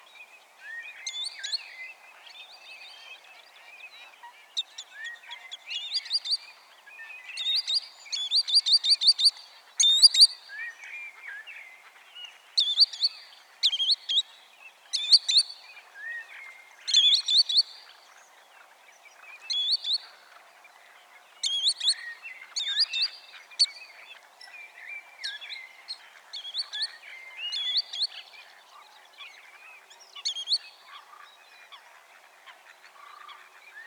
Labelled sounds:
Green Sandpiper (Tringa ochropus)
- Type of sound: call, Nocturnal calls
- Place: Arrondissement de Montbard (near Époisses), Côte-d'Or, Bourgogne-Franche-Comté, France
- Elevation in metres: 260
- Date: 2023-03-21 05:57